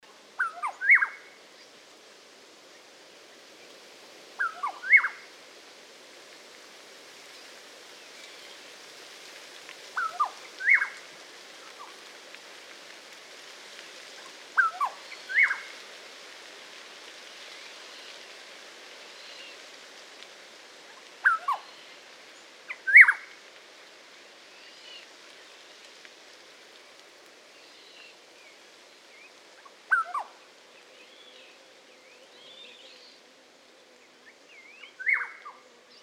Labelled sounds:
Black-headed Oriole (Oriolus larvatus)
- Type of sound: song
- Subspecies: angolensis
- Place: Mwekera College Forest, Copperbelt Province, Zambia
- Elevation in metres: 1200
- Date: 2021-12-09